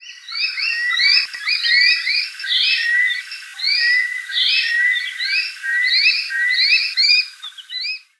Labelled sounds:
Ovambo Sparrowhawk (Accipiter ovampensis)
- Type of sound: call
- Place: City of Matlosana, Southern DC, North West, South Africa
- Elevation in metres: 1400
- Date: 2019-12-16 06:00